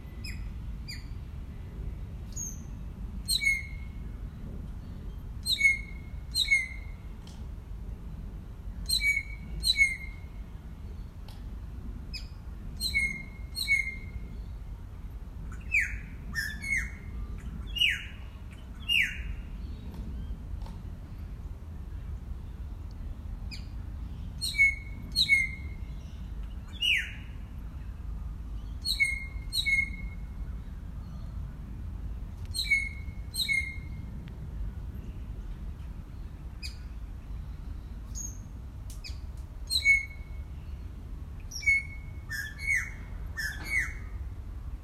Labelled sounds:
Australasian Figbird (Sphecotheres vieilloti)
- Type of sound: call